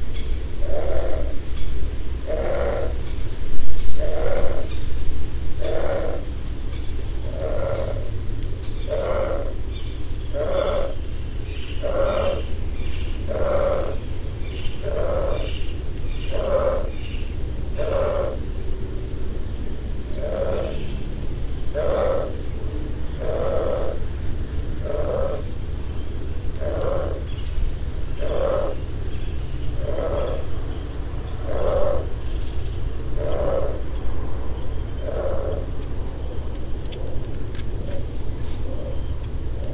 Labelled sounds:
Bare-throated Tiger Heron (Tigrisoma mexicanum)
- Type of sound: song